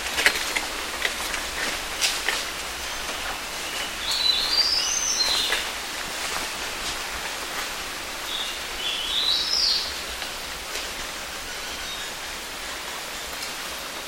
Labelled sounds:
Spot-tailed Sparrowhawk (Accipiter trinotatus)
- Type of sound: call